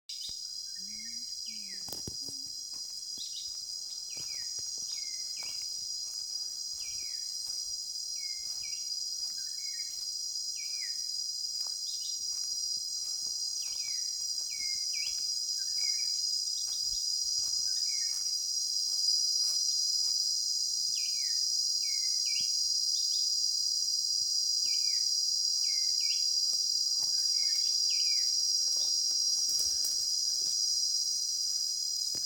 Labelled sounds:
African Emerald Cuckoo (Chrysococcyx cupreus)
- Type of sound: call
- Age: adult
- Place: magoebaskloof Hotel, Tzaneen, Limpopo, South Africa
- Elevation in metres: 1400
- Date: 2021-12-02 08:00
- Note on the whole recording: Recorded with RecForce app